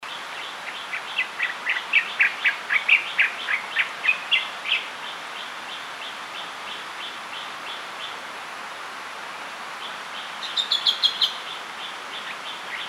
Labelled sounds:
Yellow-whiskered Greenbul (Eurillas latirostris)
- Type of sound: song
- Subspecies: latirostris
- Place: Kirinyaga County, Kenya
- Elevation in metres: 1950
- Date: 2018-11-13 12:07